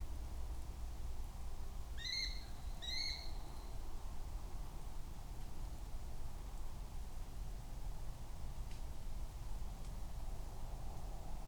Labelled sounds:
Little Grebe (Tachybaptus ruficollis)
- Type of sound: nocturnal flight call
- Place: Knockabbey, Louth, County Louth, Ireland
- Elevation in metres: 40
- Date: 2023-07-27 01:00